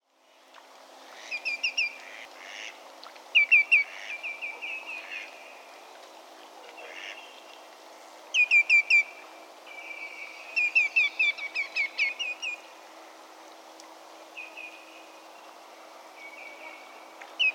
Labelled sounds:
Common Greenshank (Tringa nebularia)
- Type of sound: call, flight call
- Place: As Rasas, Castrelo, Cambados, Galicia, Spain
- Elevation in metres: 0
- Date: 2022-04-15 18:30